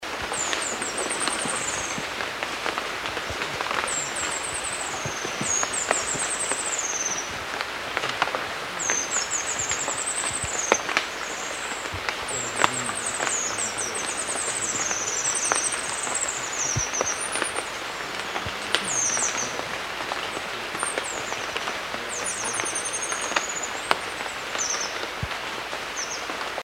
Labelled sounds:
Handsome Flycatcher (Nephelomyias pulcher)
- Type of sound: song
- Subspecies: bellus
- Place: Napo: 'Cabañas San Isidro', 1-2 km SW Cosanga, Ecuador
- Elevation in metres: 2050
- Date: 2005-02-20 08:30